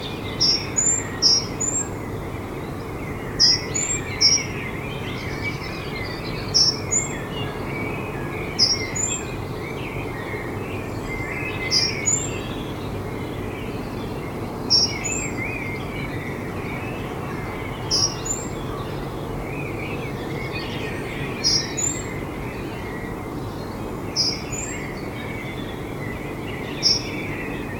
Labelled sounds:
Great Tit (Parus major)
- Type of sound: call, song
- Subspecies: newtoni
- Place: Great Britain (near Shirley), West Midlands, England, United Kingdom
- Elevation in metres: 130
- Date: 2021-04-07 06:00